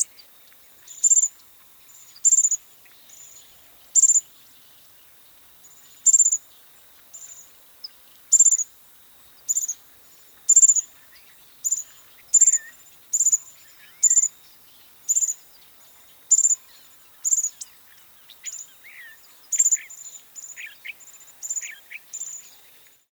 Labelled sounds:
American Bushtit (Psaltriparus minimus)
- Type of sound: call